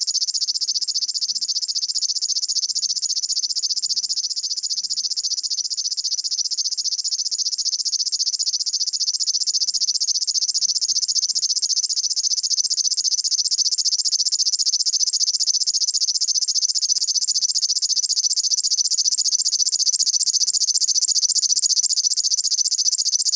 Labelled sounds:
River Warbler (Locustella fluviatilis)
- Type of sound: song